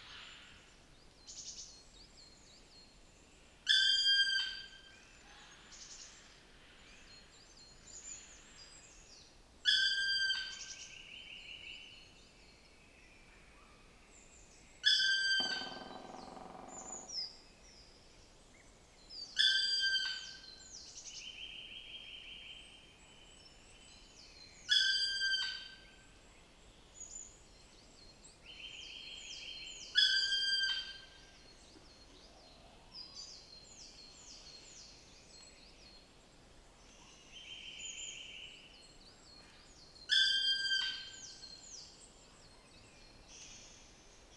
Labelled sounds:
Black Woodpecker (Dryocopus martius)